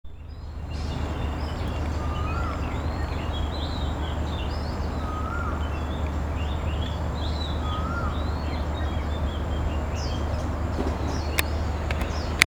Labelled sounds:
Asian Koel (Eudynamys scolopaceus)
- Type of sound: call, song
- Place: Guangzhou Shi, Guangdong Sheng, China
- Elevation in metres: 50
- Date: 2017-05-20 05:00